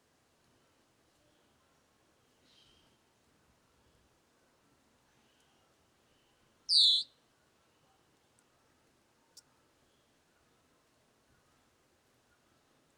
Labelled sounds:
Spotted Forktail (Enicurus maculatus)
- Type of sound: call